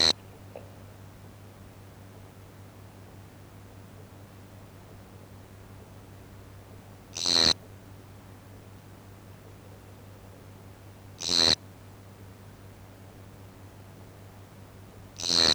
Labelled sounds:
Cyprian Stripe-headed Cricket (Modicogryllus cyprius)
- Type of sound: calling song